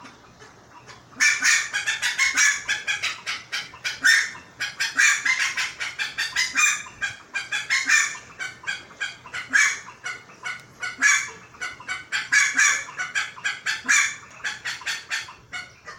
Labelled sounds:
Grey-cowled Wood Rail (Aramides cajaneus)
- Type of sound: call
- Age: adult
- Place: El Valle de Antón, Coclé Province, Panama
- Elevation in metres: 600
- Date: 2021-01-01 18:13
- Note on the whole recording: One wood-rail calling about 6 m from our back door. It opened its beak widely during the many loud "ak!" calls